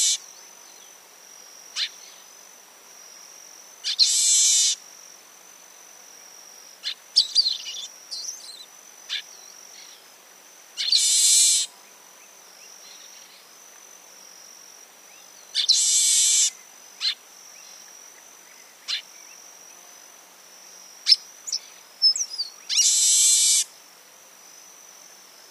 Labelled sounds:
Red-breasted Blackbird (Leistes militaris)
- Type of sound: song